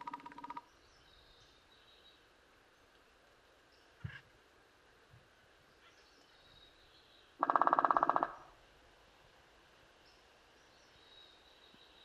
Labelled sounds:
Acorn Woodpecker (Melanerpes formicivorus)